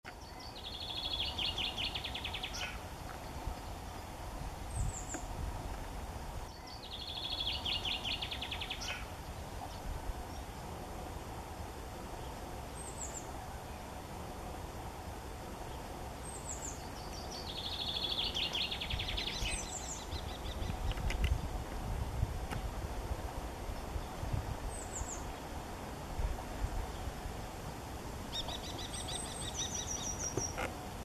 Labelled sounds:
Common Chaffinch (Fringilla coelebs)
- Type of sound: song
- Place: Colares, Sintra, Lisboa, Portugal
- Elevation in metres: 480
- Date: 2015-03-14 09:30